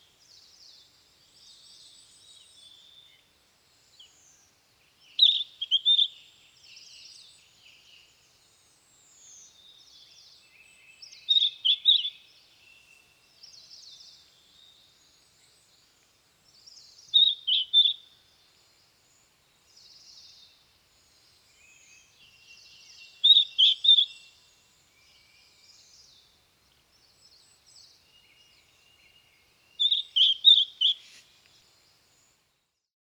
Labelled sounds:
Himalayan Bluetail (Tarsiger rufilatus)